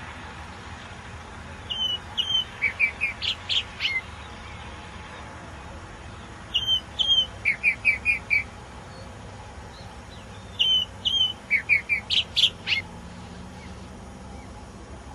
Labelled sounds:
Chalk-browed Mockingbird (Mimus saturninus)
- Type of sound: song